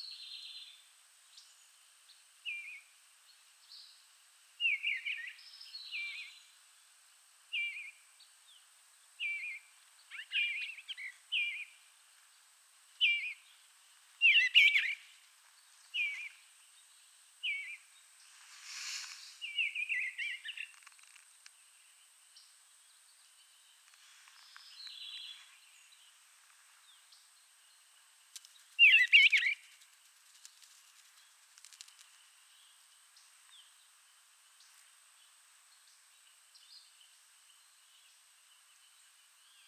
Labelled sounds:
Eastern Bluebird (Sialia sialis)